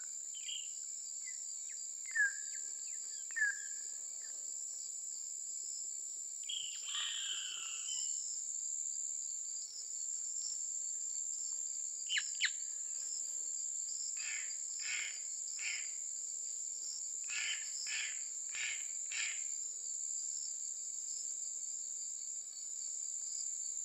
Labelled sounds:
Purplish Jay (Cyanocorax cyanomelas)
- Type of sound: call